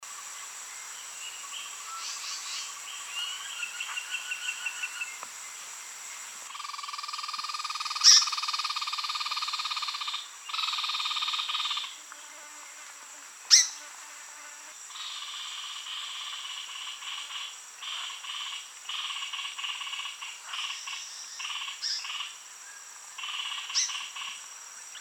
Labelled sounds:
Blue-mantled Crested Flycatcher (Trochocercus cyanomelas)
- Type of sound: call
- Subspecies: bivittatus
- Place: Arabuko-Sokoke Forest, Kenya
- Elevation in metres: 60
- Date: 2018-12-03 08:34